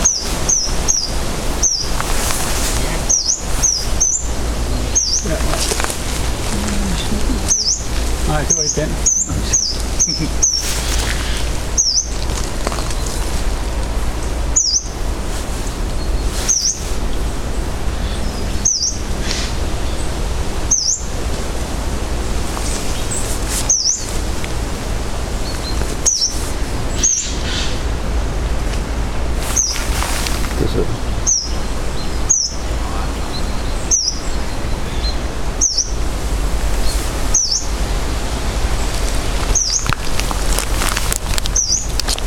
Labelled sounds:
Yellow-browed Warbler (Phylloscopus inornatus)
- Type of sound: call